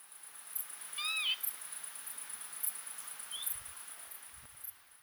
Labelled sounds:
Northern Lapwing (Vanellus vanellus)
- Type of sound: call
- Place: Storøykilen, Bærum, Akershus, Norway
- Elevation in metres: 0
- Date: 2017-08-17 18:00